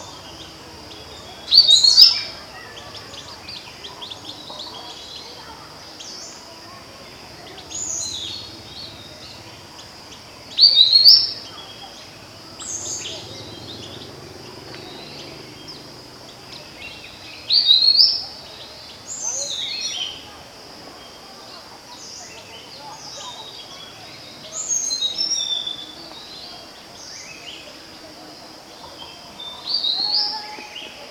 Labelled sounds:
Grey-headed Canary-flycatcher (Culicicapa ceylonensis)
- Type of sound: full song